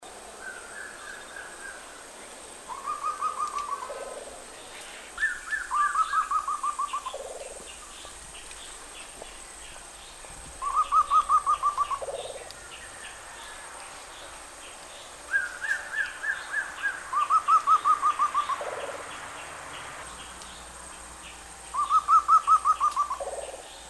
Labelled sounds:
Coquerel's Coua (Coua coquereli)
- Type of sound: call, song
- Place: Zombitse-Vohibasia National Park, Madagascar
- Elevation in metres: 800
- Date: 2013-11-23 10:30